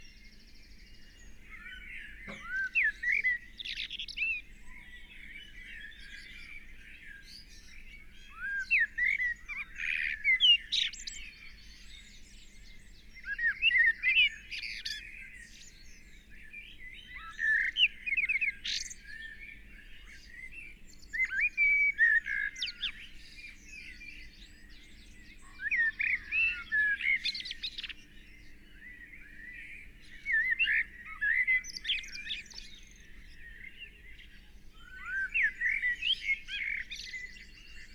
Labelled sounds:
Common Blackbird (Turdus merula)
- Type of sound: song
- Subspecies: merula
- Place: Ryedale District (near Helperthorpe), North Yorkshire, England, United Kingdom
- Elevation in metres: 80
- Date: 2020-04-14 06:20